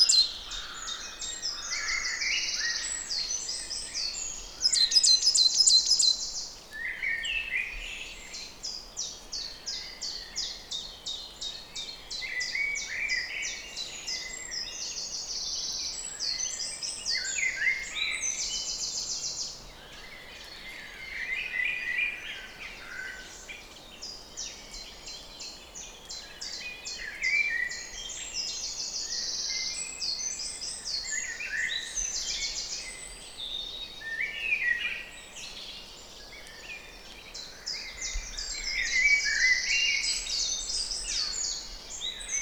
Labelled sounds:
Coal Tit (Periparus ater)
- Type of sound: song